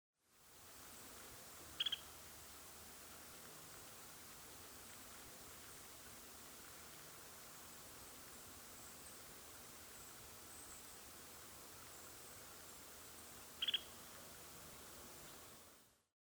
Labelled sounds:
Snow Bunting (Plectrophenax nivalis)
- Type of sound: call
- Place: Forest Road 152 area, off of Gunflint Trail, Superior National Forest (near Grand Marais), Cook County, Minnesota, United States
- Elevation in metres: 550
- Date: 2014-10-27 09:04
- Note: pair on dirt road, called as they hopped away from me, keeping distance